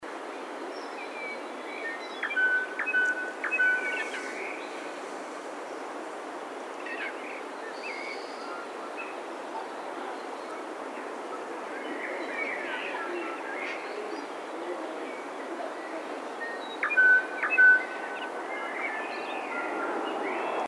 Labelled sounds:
New Zealand Bellbird (Anthornis melanura)
- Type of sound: song
- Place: Trail to Monro Beach, New Zealand
- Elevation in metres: 30
- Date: 2014-11-20 11:30
- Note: Natural song from distant unseen individual in native podocarp forest